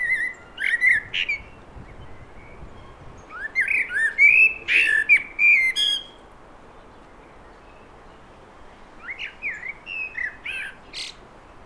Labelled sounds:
Common Blackbird (Turdus merula)
- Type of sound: song